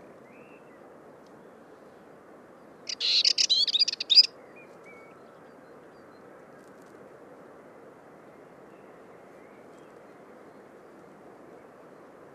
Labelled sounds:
Dartford Warbler (Curruca undata)
- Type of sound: song